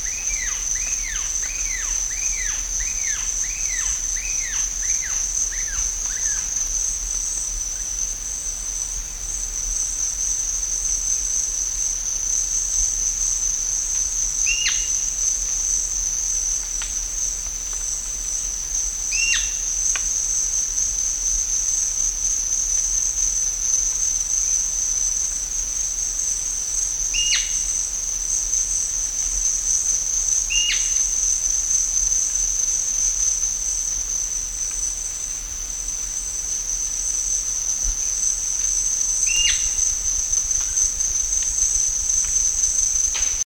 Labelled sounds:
Amazonian Royal Flycatcher (Onychorhynchus coronatus)